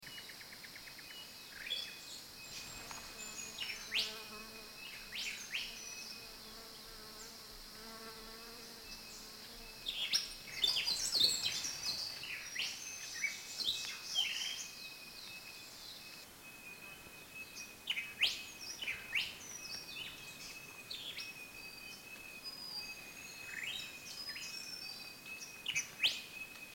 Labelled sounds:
Mountain Thornbill (Acanthiza katherina)
- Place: Mt. Lewis, Julatten, Queensland, Australia
- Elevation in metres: 1000
- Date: 2021-04-08 10:00